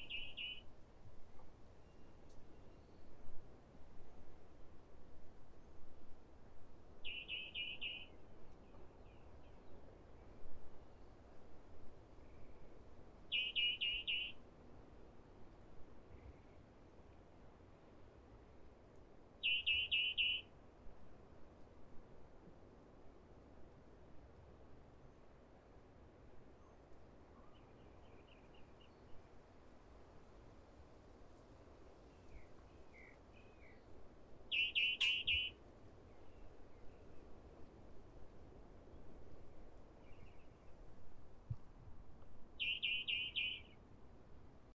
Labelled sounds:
Mangrove Vireo (Vireo pallens)
- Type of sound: call